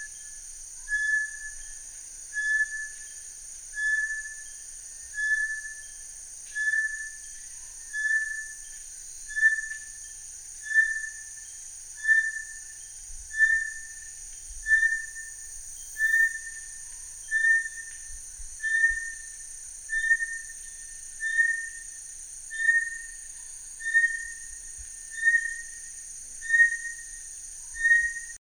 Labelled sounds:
Bartlett's Tinamou (Crypturellus bartletti)
- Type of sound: song